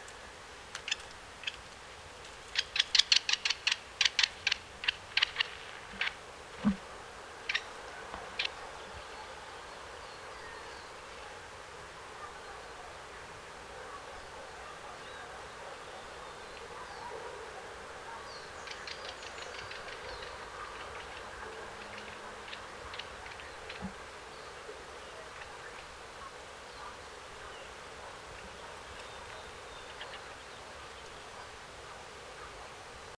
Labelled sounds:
Great Spotted Woodpecker (Dendrocopos major)
- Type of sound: alarm call